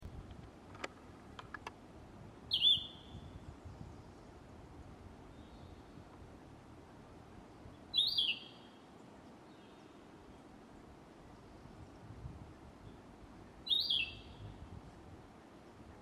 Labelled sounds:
Andean Solitaire (Myadestes ralloides)
- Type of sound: song
- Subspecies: venezuelensis
- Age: adult
- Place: La Sofia road, Sucumbios, Ecuador
- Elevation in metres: 2600
- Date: 2018-02-21 18:00